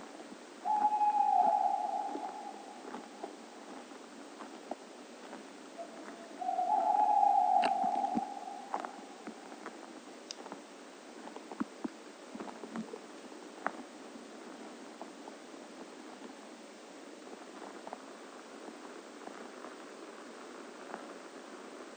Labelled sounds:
Tawny Owl (Strix aluco)
- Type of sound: call